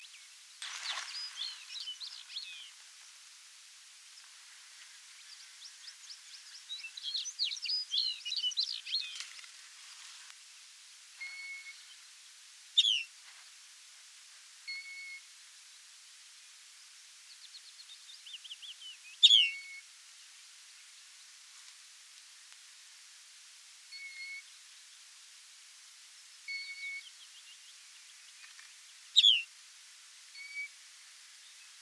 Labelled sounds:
Lapland Longspur (Calcarius lapponicus)
- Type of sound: call, song
- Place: Kautokeino, Finnmark, Norway
- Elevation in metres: 320
- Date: 2015-06-20 06:30
- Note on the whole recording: H6 telinga pro-X. Same bird as XC398414